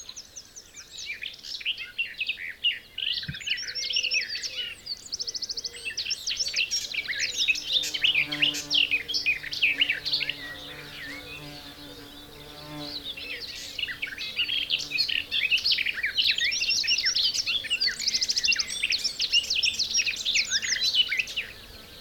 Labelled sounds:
Garden Warbler (Sylvia borin)
- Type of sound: song